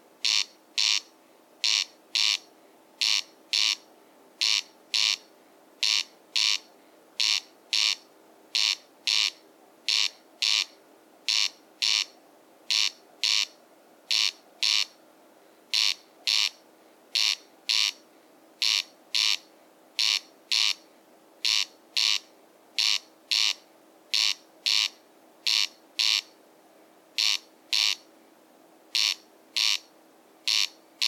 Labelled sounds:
Corn Crake (Crex crex)
- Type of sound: song